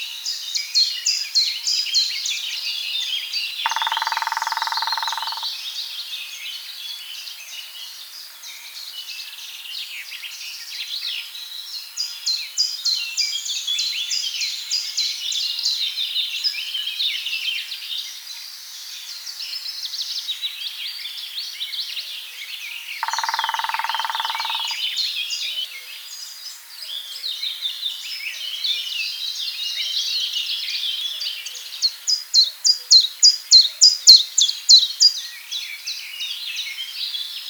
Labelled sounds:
Grey-headed Woodpecker (Picus canus)
- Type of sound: drumming